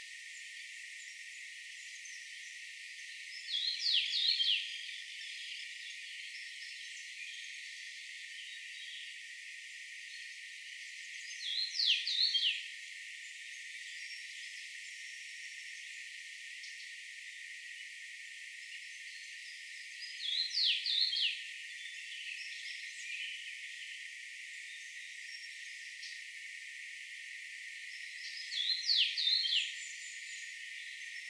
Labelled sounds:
Common Rosefinch (Carpodacus erythrinus)
- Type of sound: song